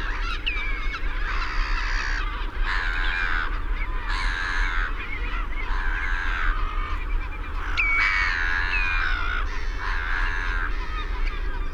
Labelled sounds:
Black-headed Gull (Chroicocephalus ridibundus)
- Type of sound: call